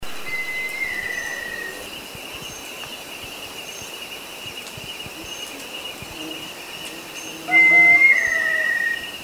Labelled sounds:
Little Tinamou (Crypturellus soui)
- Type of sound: Song
- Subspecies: panamensis
- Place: La Marea, Darien, Panama
- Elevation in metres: 20
- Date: 2009-01-21
- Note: Singing from under our stilt lodge, domestic chicken in the background